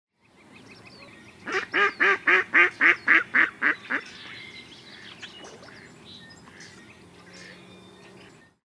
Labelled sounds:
Mallard (Anas platyrhynchos)
- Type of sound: call
- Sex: female, male
- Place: Otay Lakes, San Diego Co., California, United States
- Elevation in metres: 140
- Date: 2021-03-14 07:52